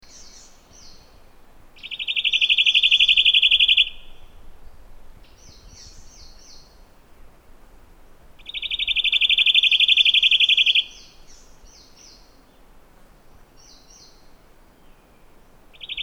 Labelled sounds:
Evergreen Forest Warbler (Bradypterus lopezi)
- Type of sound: song
- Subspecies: mariae
- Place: Magamba Forest, Mazumbai Forest Reserve, Tanga, Tanzania
- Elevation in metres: 1700
- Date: 2017-10-22 15:03